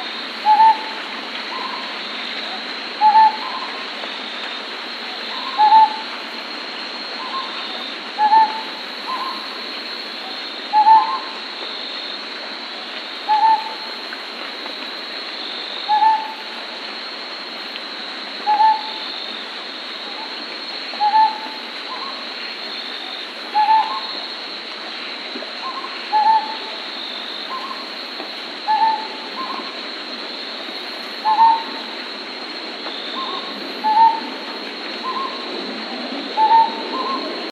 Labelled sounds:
Ryukyu Scops Owl (Otus elegans)
- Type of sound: song